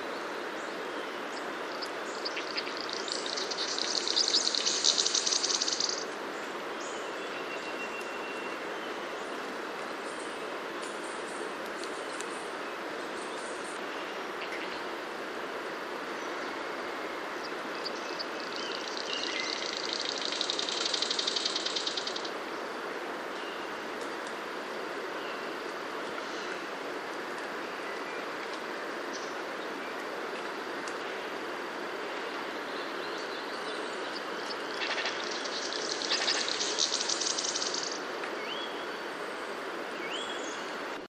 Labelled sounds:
King of Saxony Bird-of-paradise (Pteridophora alberti)
- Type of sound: display